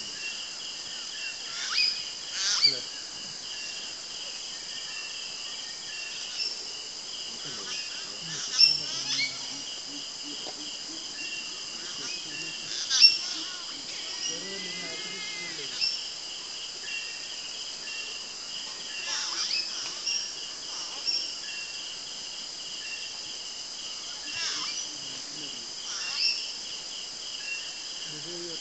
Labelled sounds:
Southern Hill Myna (Gracula indica)
- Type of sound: call